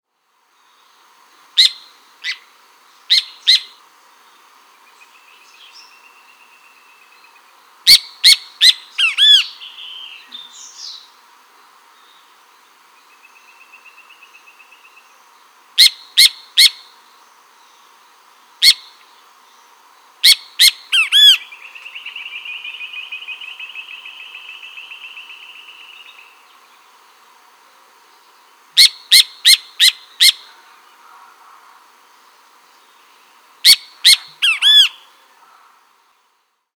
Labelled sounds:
Great Kiskadee (Pitangus sulphuratus)
- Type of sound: call, song
- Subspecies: sulphuratus
- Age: adult
- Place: Manaus, Manaus, Amazonas, Brazil
- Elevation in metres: 30
- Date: 2021-06-25 06:30
- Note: Individual vocalizing in a tall tree in a secondary urban forest close to a Moriche palm (Mauritia flexuosa) swamp and a small river